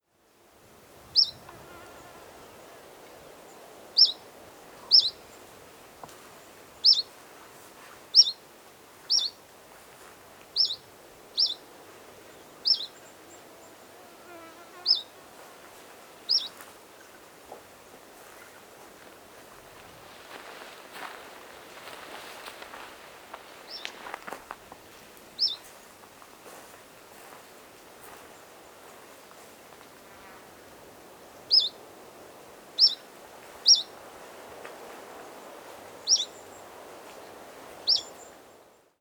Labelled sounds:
Common Chiffchaff (Phylloscopus collybita)
- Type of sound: call
- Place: Arles, Bouches-du-Rhône, Provence-Alpes-Côte d'Azur, France
- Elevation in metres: 0
- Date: 2015-09-27 09:00
- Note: swee-oo type call. Catching insects in a pine tree. High-pass filter (500Hz, 6dB)